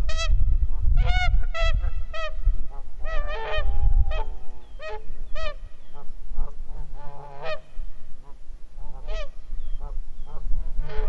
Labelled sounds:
Canada Goose (Branta canadensis)
- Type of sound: call